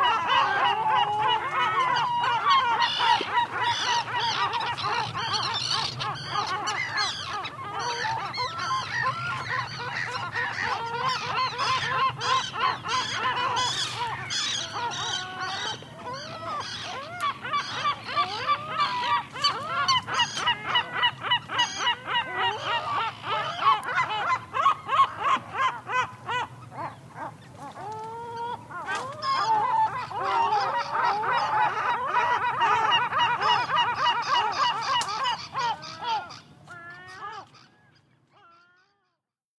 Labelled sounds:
Yellow-legged Gull (Larus michahellis)
- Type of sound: call